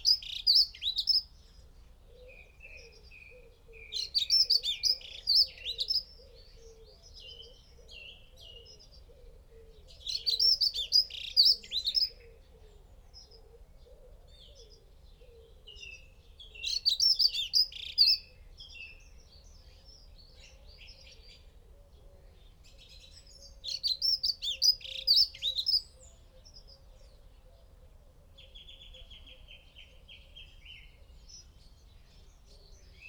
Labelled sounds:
Dunnock (Prunella modularis)